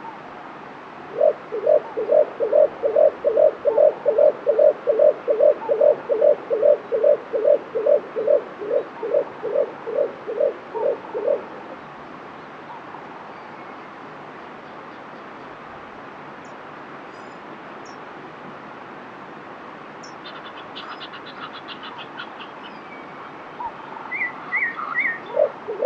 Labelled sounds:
White-winged Collared Dove (Streptopelia reichenowi)
- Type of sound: song